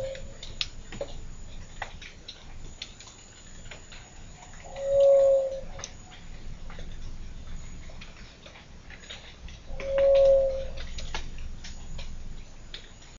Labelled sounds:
Grey-fronted Dove (Leptotila rufaxilla)
- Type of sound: song